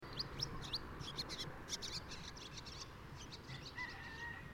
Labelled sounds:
Barn Swallow (Hirundo rustica)
- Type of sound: flight call
- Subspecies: erythrogaster
- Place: El Bordo, Tlalpizahuac, Mexico
- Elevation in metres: 2200
- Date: 2021-10-04 08:00